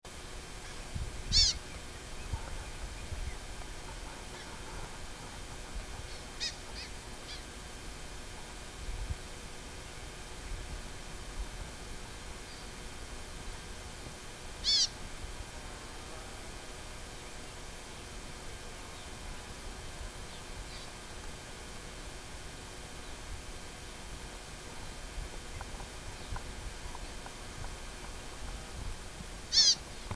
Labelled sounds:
Hawaii Amakihi (Chlorodrepanis virens)
- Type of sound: call
- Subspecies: virens
- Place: Skyline Road, Mauna Kea, Hawaii Island, Hawaii [N 19° 52.313ʹ W 155° 22.839ʹ ], United States
- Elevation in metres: 2650
- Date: 2010-06-17 13:00